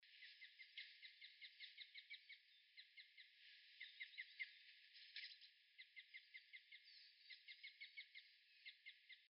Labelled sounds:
Red Crossbill (Loxia curvirostra)
- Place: France
- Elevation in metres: 1100
- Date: 2020-08-16 07:00